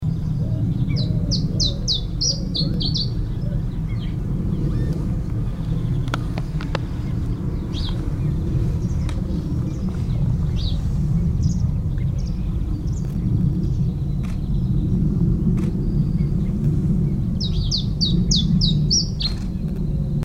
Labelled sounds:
Iberian Chiffchaff (Phylloscopus ibericus)
- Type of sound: song
- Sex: male
- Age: adult
- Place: De Cocksdorp, Schelpenoord (near De Cocksdorp), Texel, Noord-Holland, Netherlands
- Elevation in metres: 0
- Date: 2021-05-06 08:30